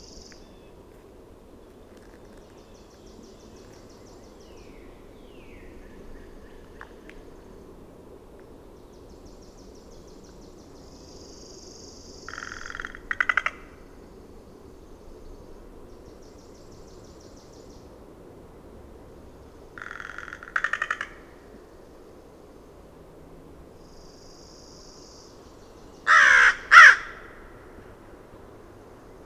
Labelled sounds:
American Crow (Corvus brachyrhynchos)
- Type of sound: call